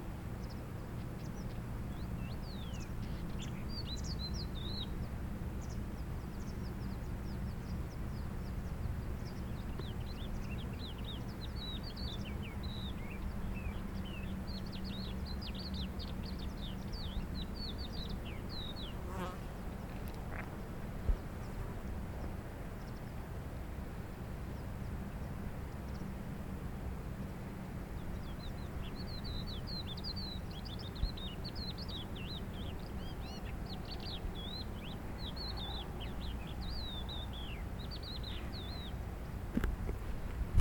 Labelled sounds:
Crested Lark (Galerida cristata)
- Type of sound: song